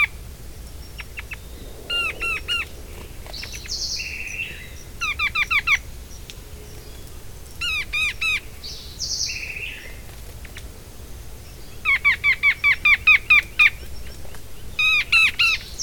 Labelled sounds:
Black-bellied Antwren (Formicivora melanogaster)
- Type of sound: call